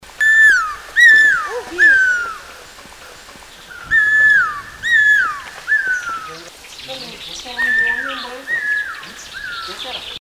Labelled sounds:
Cuckoo Roller (Leptosomus discolor)
- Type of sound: song
- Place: Mantadia National Park, Moramanga, Toamasina, Madagascar
- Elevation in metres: 950
- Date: 2013-11-05 10:30